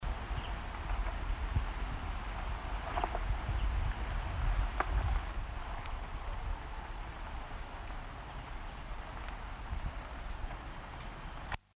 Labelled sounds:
Star-chested Treerunner (Margarornis stellatus)
- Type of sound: song
- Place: Reserva La Serrana (Vereda La Serrana), Anori, Antioquia, Colombia
- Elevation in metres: 1800
- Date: 2000-06-05 16:00
- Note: Bird not seen. 99%